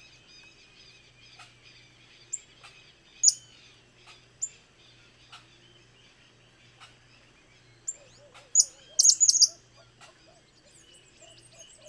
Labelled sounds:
Cattle Tyrant (Machetornis rixosa)
- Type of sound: dawn song